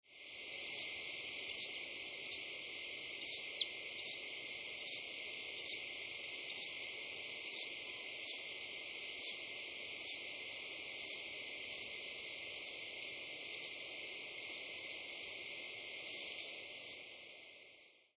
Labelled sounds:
Samoan Starling (Aplonis atrifusca)
- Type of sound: begging call
- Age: juvenile
- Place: Upolu, Lalomanu, Western Samoa
- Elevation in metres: 1
- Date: 2012-07-15 13:12
- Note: Juvenile bird (fully fledged) following foraging parents through coastal scrub, continuously begging for food. Equipment used: Telinga pro7 Stereo Dat Mic, Sound Devices 702